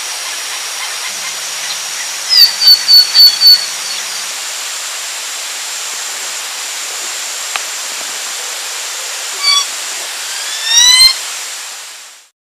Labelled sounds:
Nicaraguan Grackle (Quiscalus nicaraguensis)